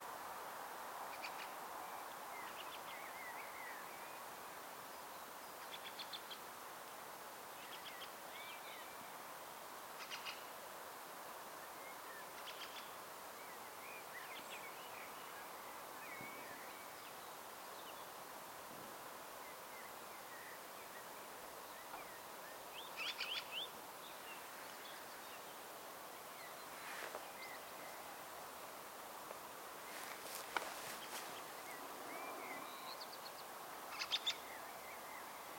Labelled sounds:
Ring Ouzel (Turdus torquatus)
- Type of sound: call
- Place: Freudenstadt (near Baiersbronn), Karlsruhe, Baden-Württemberg, Germany
- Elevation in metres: 950
- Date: 2016-04-12 15:30